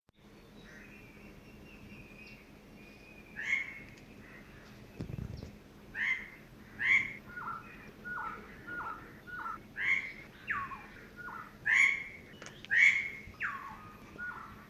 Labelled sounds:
Black-hooded Oriole (Oriolus xanthornus)
- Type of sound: call, song
- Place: Bardez (near Penha de França), North Goa, Goa, India
- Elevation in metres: 40
- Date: 2018-05-24 18:34